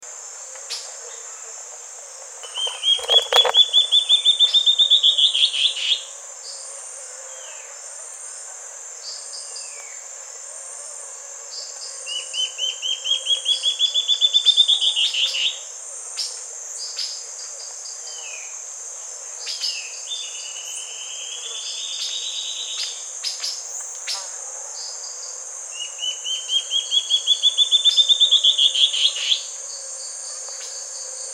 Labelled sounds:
Band-tailed Antbird (Hypocnemoides maculicauda)
- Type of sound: song
- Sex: male
- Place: Carauari, State of Amazonas, Brazil
- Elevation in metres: 100
- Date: 2014-09-25 10:30